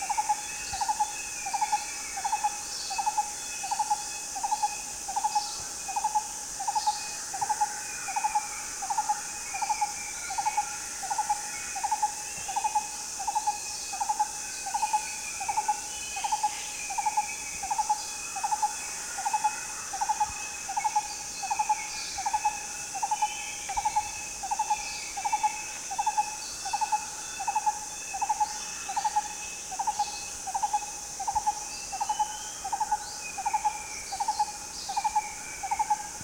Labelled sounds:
Green-eared Barbet (Psilopogon faiostrictus)
- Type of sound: song